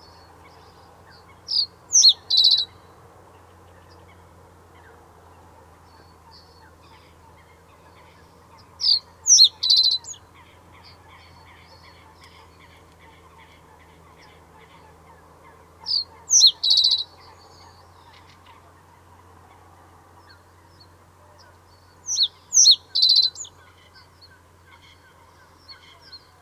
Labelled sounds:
Common Reed Bunting (Emberiza schoeniclus)
- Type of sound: song